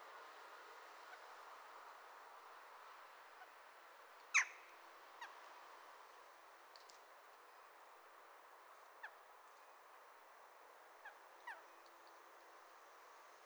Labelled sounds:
Western Jackdaw (Coloeus monedula)
- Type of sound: call